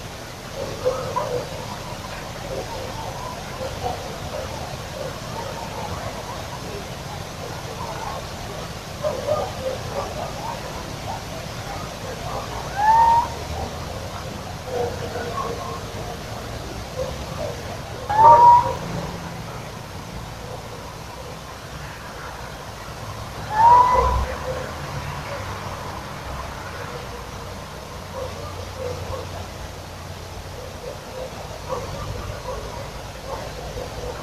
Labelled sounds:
Little Owl (Athene noctua)
- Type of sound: song